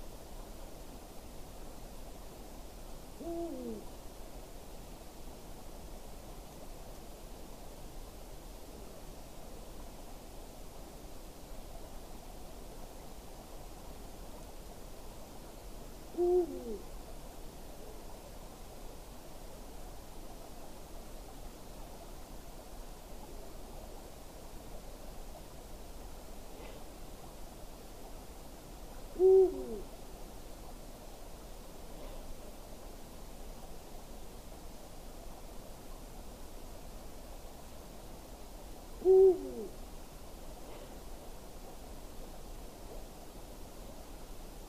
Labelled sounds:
Eurasian Eagle-Owl (Bubo bubo)